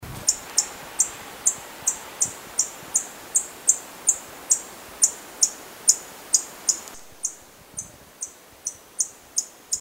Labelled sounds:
Black-hooded Sierra Finch (Phrygilus atriceps)
- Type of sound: call
- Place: Molle Punco, Jujuy, Argentina
- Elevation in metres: 2800
- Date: 2009-03-10
- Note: Calls made after chasing off a Chinguanco Thrush